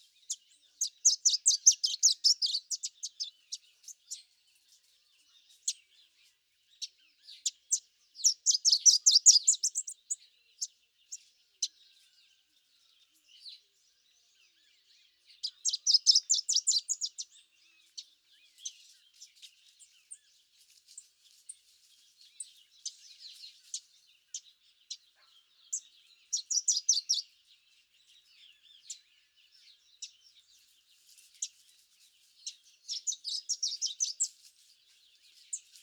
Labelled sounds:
Wilson's Warbler (Cardellina pusilla)